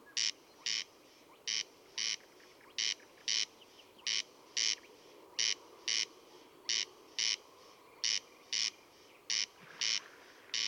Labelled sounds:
Corn Crake (Crex crex)
- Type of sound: song